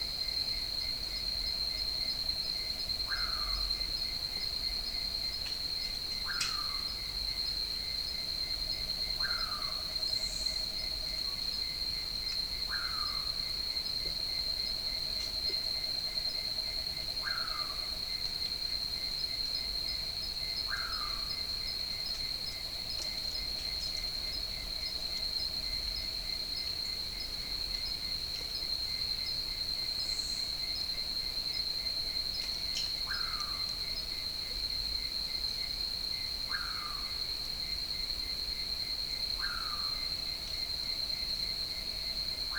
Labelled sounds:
Ocellated Poorwill (Nyctiphrynus ocellatus)
- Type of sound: song